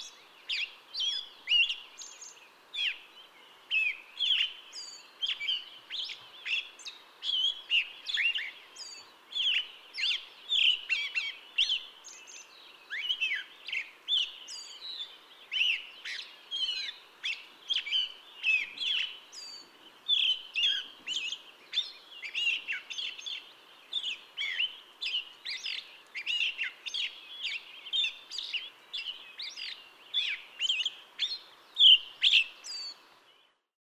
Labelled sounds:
Austral Thrush (Turdus falcklandii)
- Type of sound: song